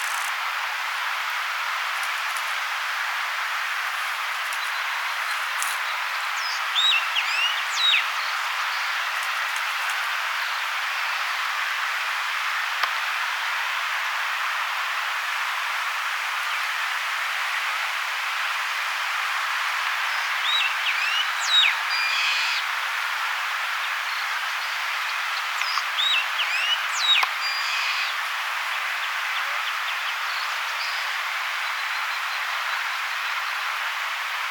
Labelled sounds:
Long-tailed Meadowlark (Leistes loyca)
- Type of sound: song